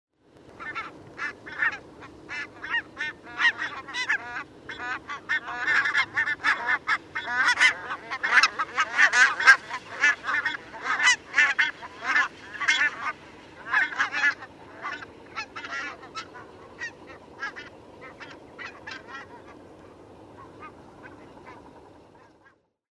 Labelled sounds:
Barnacle Goose (Branta leucopsis)
- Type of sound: call, flight call
- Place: Doelpolder, Doel, Oost-Vlaanderen, Belgium
- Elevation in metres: 0
- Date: 2021-09-02 07:30